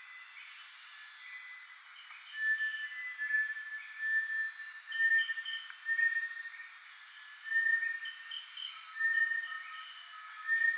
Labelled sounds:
Bartlett's Tinamou (Crypturellus bartletti)
- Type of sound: song